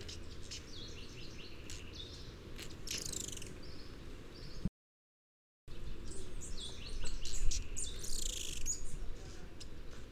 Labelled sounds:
Ruby-topaz Hummingbird (Chrysolampis mosquitus)